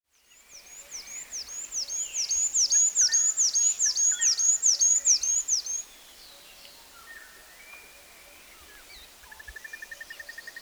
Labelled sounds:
Indochinese Bush Lark (Mirafra erythrocephala)
- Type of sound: song
- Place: Tmat Boey, Preah Vihear Province, Cambodia
- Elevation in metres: 100